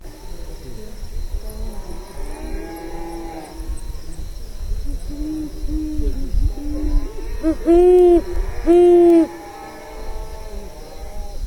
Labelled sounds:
Great Horned Owl (Bubo virginianus)
- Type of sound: song
- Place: San Pedro de Timote- Florida, Uruguay
- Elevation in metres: 186
- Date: 2014-04-04 21:00